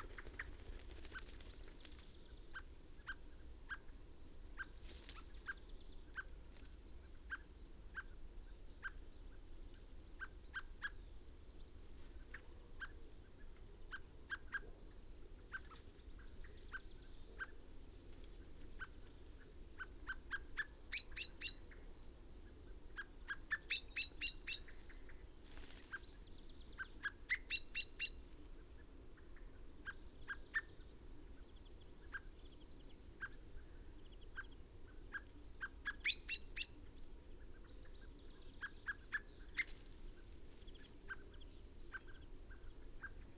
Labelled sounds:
Common Blackbird (Turdus merula)